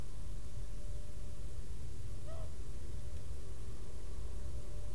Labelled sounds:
Whooper Swan (Cygnus cygnus)
- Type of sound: flight call, nocturnal flight call
- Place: Great Britain (near Hunmanby), North Yorkshire, England, United Kingdom
- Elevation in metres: 60
- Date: 2019-10-22 02:00